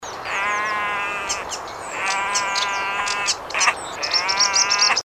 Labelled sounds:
Great Crested Grebe (Podiceps cristatus)
- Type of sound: call
- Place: Linlithgow Loch, West Lothian, Scotland, United Kingdom
- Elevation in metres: 50
- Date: 2013-05-10 07:30